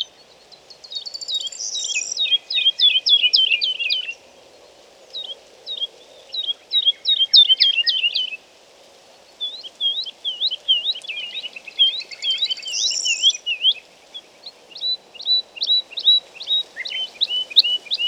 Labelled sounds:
Woodlark (Lullula arborea)
- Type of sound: song